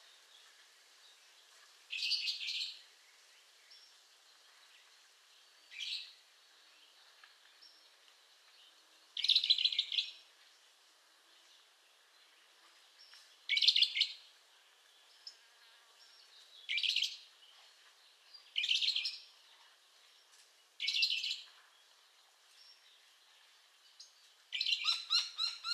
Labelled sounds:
Crissal Thrasher (Toxostoma crissale)
- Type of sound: call